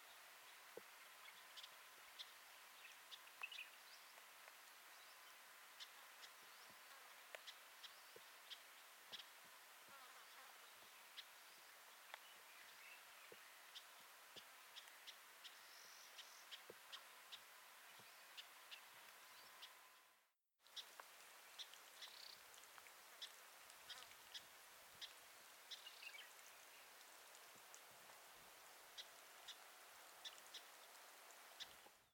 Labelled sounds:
Plain Leaf Warbler (Phylloscopus neglectus)
- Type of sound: call